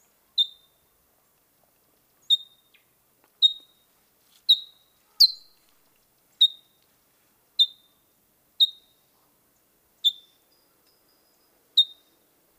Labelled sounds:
Abert's Towhee (Melozone aberti)
- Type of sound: call